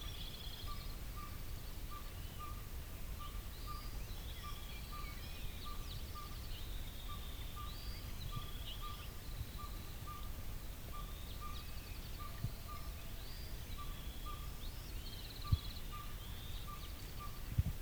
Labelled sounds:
Mountain Pygmy Owl (Glaucidium gnoma)
- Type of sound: song